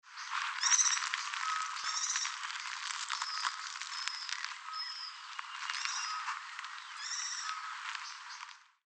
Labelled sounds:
Kikuyu White-eye (Zosterops kikuyuensis)
- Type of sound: call
- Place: Bama Forest, Kikuyu, Kenya
- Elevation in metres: 2100
- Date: 2015-10-22 10:00